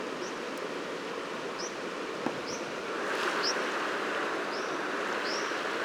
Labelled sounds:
Brown Dipper (Cinclus pallasii)
- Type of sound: call
- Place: Salmon Center, Taiwan
- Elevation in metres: 1800
- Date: 2021-03-23 06:30